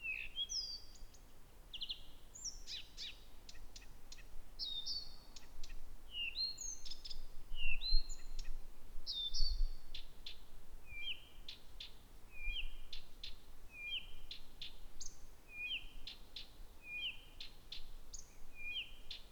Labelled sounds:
Blyth's Reed Warbler (Acrocephalus dumetorum)
- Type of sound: song